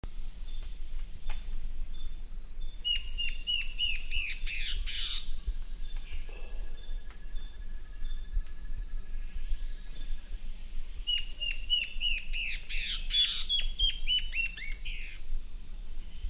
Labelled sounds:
Peruvian Warbling Antbird (Hypocnemis peruviana)
- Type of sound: song
- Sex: male
- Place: Porto Velho, Rondônia, Brazil
- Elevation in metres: 100
- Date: 2011-02-18 08:00